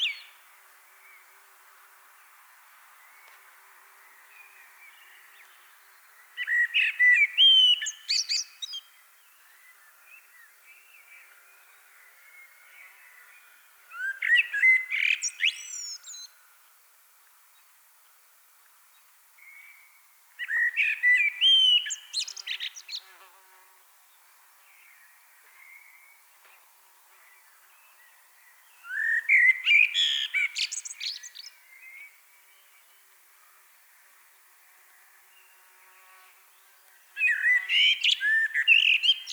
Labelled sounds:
Common Blackbird (Turdus merula)
- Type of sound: song